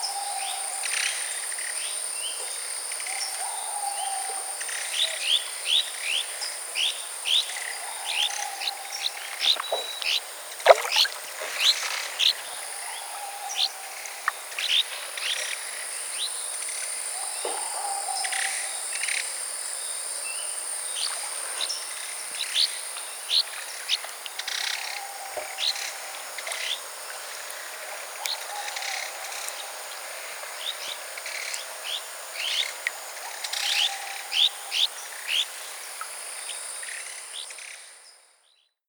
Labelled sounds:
White-winged Swallow (Tachycineta albiventer)
- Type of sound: flight call